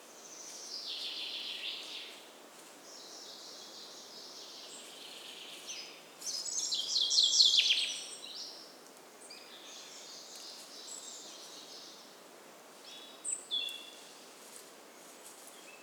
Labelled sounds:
Common Chaffinch (Fringilla coelebs)
- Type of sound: song